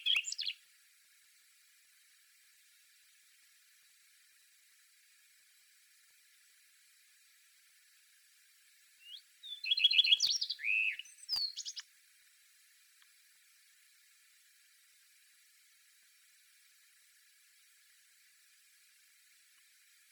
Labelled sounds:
Common Redstart (Phoenicurus phoenicurus)
- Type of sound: song